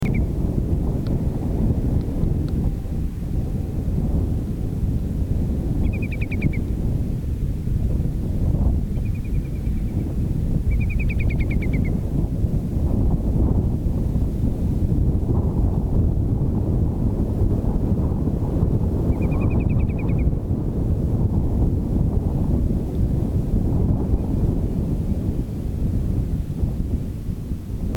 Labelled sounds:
Eurasian Whimbrel (Numenius phaeopus)
- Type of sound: 'tittering' call, call
- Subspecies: alboaxillaris
- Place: Maputo, Cidade de Maputo, Mozambique
- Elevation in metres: 0
- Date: 2016-09-15 08:00